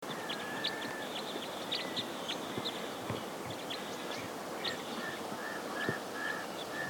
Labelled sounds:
Red Crossbill (Loxia curvirostra)
- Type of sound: flight call
- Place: Vlieland, Netherlands
- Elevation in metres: 0
- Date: 2013-09-22 08:00